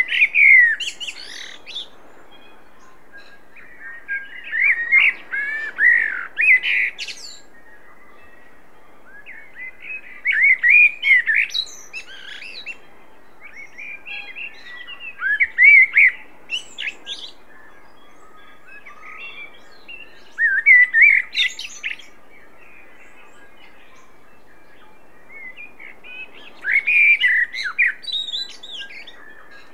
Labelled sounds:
Common Blackbird (Turdus merula)
- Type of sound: song